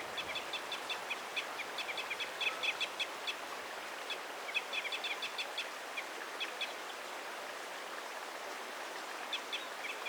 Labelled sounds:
Red Crossbill (Loxia curvirostra)
- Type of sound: call